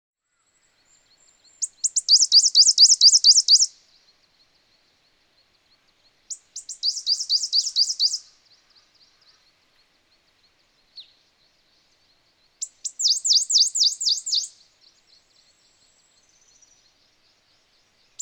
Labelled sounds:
Western Crowned Warbler (Phylloscopus occipitalis)
- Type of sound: call
- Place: Lokat Bangus (Little Bangus Valley), Jammu and Kashmir, India
- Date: 2019-06-29 6:31